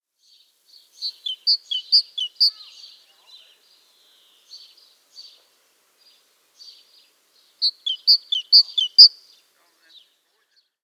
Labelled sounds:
Great Tit (Parus major)
- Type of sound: song
- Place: Træna, Nordland, Norway
- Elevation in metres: 0
- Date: 2015-05-25 05:00